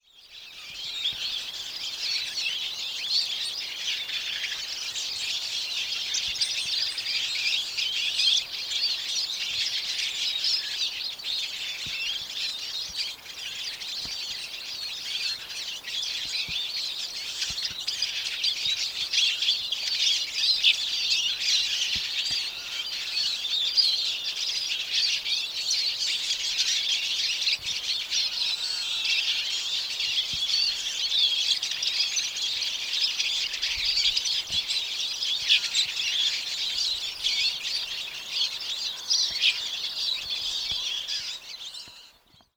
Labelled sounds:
Eurasian Siskin (Spinus spinus)
- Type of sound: call
- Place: Kolsätt, Jollars, Sweden
- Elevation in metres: 360
- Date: 2021-08-08 11:00
- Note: En flock på ett 20-tal